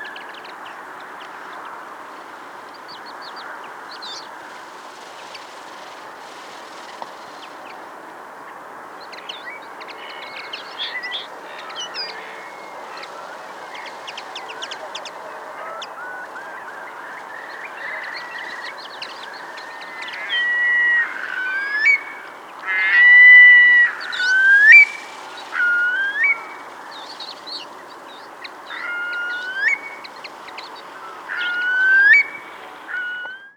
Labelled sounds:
Twite (Linaria flavirostris)